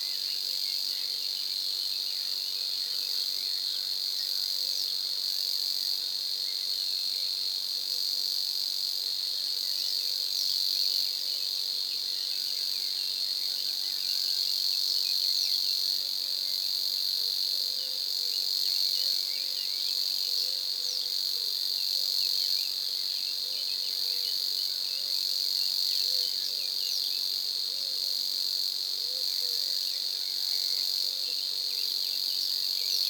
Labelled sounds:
Savi's Warbler (Locustella luscinioides)